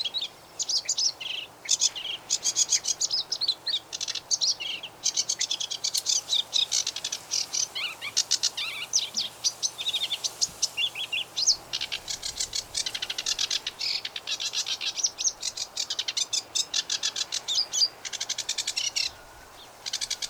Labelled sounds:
Sedge Warbler (Acrocephalus schoenobaenus)
- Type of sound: song